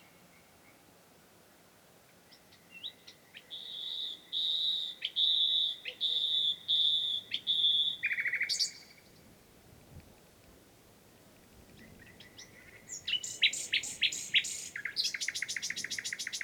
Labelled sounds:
Common Nightingale (Luscinia megarhynchos)
- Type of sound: song